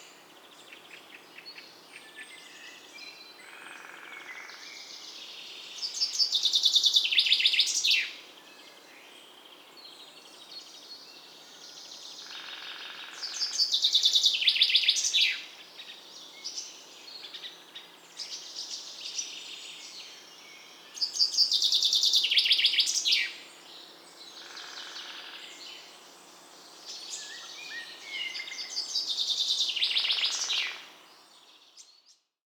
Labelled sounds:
Common Chaffinch (Fringilla coelebs)
- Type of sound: call